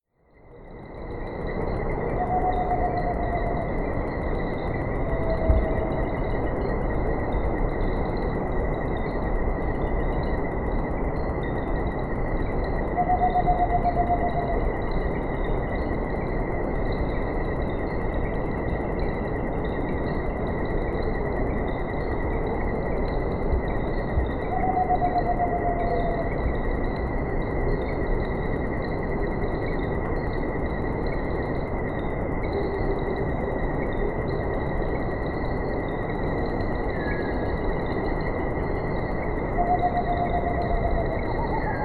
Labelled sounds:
White-throated Screech Owl (Megascops albogularis)
- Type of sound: call, song
- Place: Reserva Rio Blanco, Aguas de Manizales, Manizales, Colombia
- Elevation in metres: 2600
- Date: 2017-11-28 18:02
- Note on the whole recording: Low-pass filtered